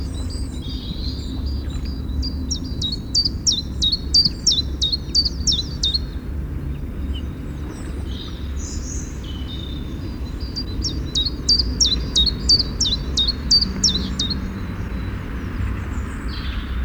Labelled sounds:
Common Chiffchaff (Phylloscopus collybita)
- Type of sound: song
- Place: Houghton Regis, Central Bedfordshire, England, United Kingdom
- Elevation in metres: 120
- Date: 2000-04-16
- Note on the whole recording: Chiffchaff song ... not filtered ... parabolic ... downloaded in mono ... back ground noise ... recorded early morning